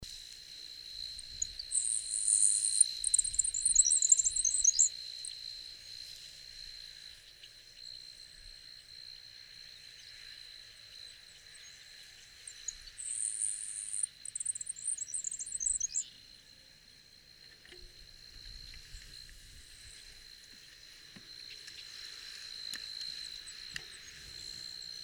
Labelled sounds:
Grasshopper Sparrow (Ammodramus savannarum)
- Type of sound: song
- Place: Spindletop Farm, United States
- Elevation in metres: 280
- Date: 2016-07-12 12:00